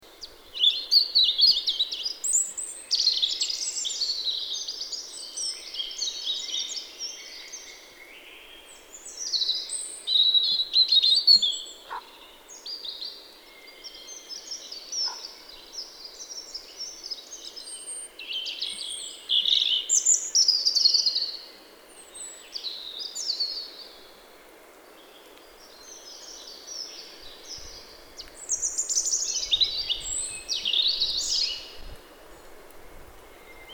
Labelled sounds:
European Robin (Erithacus rubecula)
- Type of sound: song
- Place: Iisaku Parish, Ida-Viru County, Estonia
- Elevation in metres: 50
- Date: 2010-04-29 12:00
- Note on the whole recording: dark legs